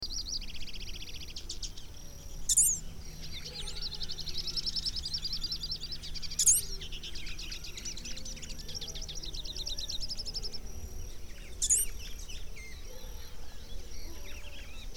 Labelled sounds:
Swallow Tanager (Tersina viridis)
- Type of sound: song
- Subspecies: viridis
- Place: Forestal Belga (Cruce Caballero), San Pedro, Misiones, Argentina
- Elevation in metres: 420
- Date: 2019-10-20 10:00
- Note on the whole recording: BLL536-17 "AVES ARGENTINAS/AOP Inventario Fauna"